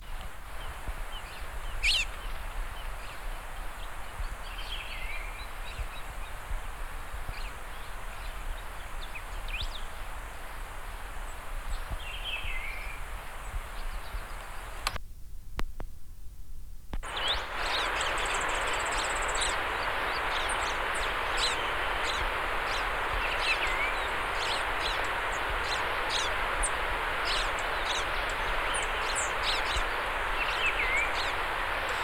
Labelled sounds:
Rufous-bellied Mountain Tanager (Pseudosaltator rufiventris)
- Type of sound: call
- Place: Cerro Tunari area 3000 -, Bolivia
- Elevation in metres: 4500
- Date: 1994-12-28